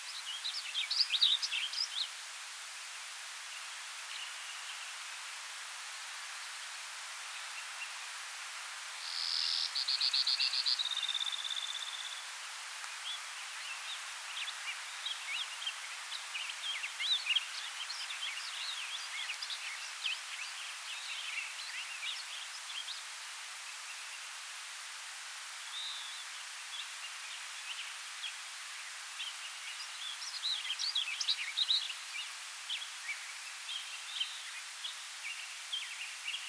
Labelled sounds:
Warbling Vireo (Vireo gilvus)
- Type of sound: song
- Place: Military Crossing East, Chiloquin, Klamath County, Oregon, United States
- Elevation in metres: 1400
- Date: 2021-06-01 17:41